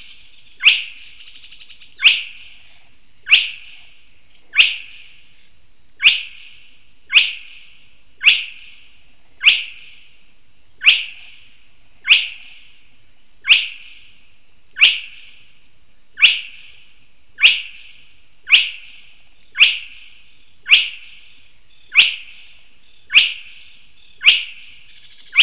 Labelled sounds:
Spotted Crake (Porzana porzana)
- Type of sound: song